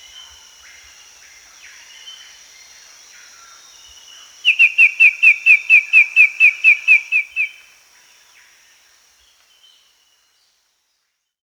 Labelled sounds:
Black-headed Antbird (Percnostola rufifrons)
- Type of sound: song